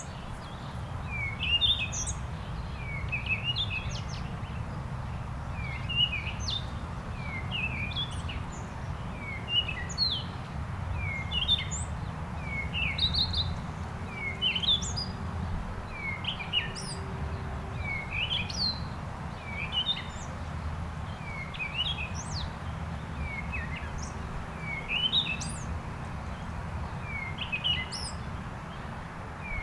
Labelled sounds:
Cape Robin-Chat (Cossypha caffra)
- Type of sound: song